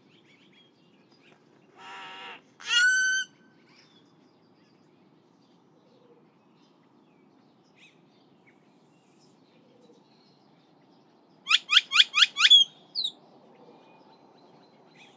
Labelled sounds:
Great-tailed Grackle (Quiscalus mexicanus)
- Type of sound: song